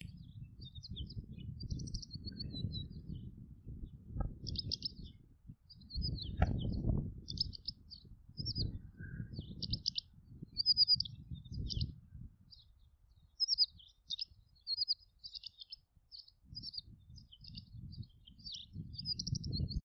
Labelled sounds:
Rufous-capped Lark (Calandrella eremica)
- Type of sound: song
- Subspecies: eremica
- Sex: male
- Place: Abha, Aseer Province, Saudi Arabia
- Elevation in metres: 2500
- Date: 2020-06-13 09:00
- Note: Used noise reduction in Audacity to reduce wind noise